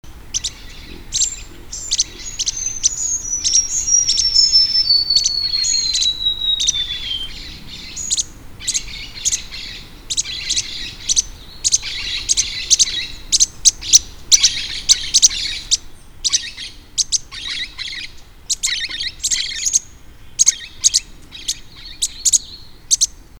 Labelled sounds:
Pileated Parrot (Pionopsitta pileata)
- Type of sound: flight call
- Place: Road to Pedra do Baú, Campos do Jordão, SP, Brazil
- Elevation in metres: 1700
- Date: 2002-04-04 07:12